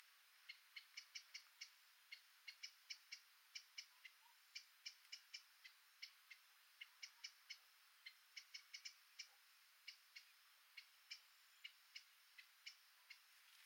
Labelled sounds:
Dalat Bush Warbler (Locustella idonea)
- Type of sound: alarm call
- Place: tp. Đà Lạt, Lâm Đồng, Vietnam
- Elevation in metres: 1500
- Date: 2018-03-25 16:00
- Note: In unburnt herbaceous vegetation among hedges. Exact location not for me to divulge. Different bird than the one singing